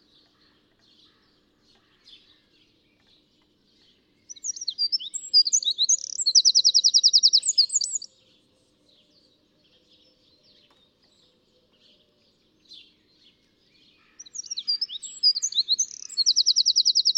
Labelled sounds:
Eurasian Wren (Troglodytes troglodytes)
- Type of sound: song